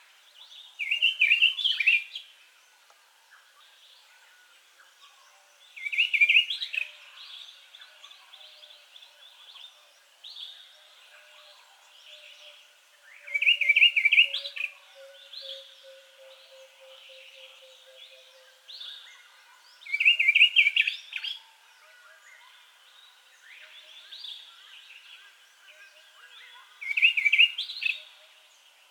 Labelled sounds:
Olive Thrush (Turdus olivaceus)
- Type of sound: song
- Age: adult
- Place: Ndlambe Local Municipality (near Bathurst), Western District, Eastern Cape, South Africa
- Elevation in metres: 110
- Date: 2021-08-07 09:00
- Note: Thrush heard singing from a thickly wooded valley in the early morning in late winter